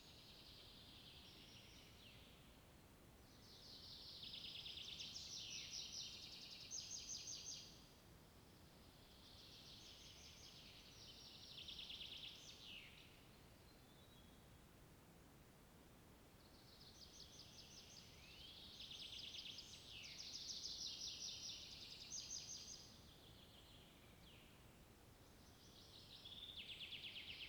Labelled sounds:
Tree Pipit (Anthus trivialis)
- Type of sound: song